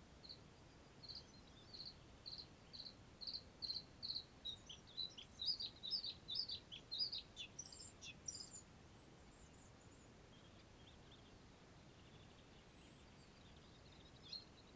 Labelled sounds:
Bluethroat (Luscinia svecica)
- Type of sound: song